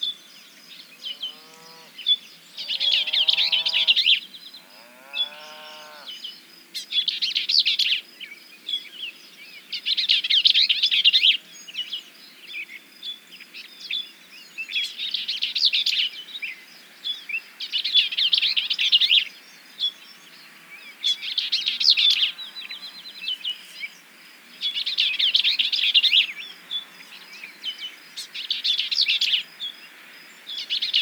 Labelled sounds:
Bell's Vireo (Vireo bellii)
- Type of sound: song